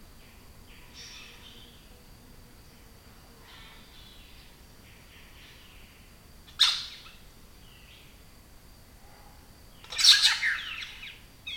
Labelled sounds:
Tooth-billed Bowerbird (Scenopoeetes dentirostris)
- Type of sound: song